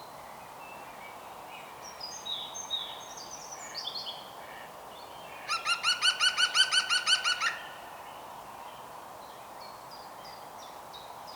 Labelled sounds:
European Green Woodpecker (Picus viridis)